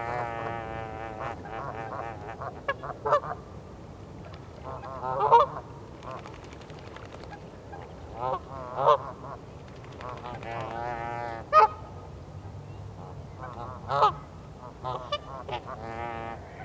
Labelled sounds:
Canada Goose (Branta canadensis)
- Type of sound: call